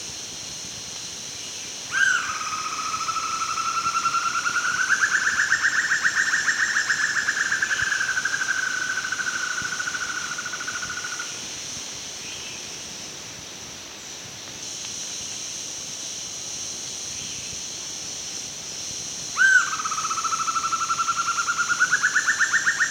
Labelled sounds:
Banded Broadbill (Eurylaimus javanicus)
- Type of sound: call, song
- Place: Khao Yai National Park, Trail 6, Thailand
- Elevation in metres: 750
- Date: 1984-05-13 10:45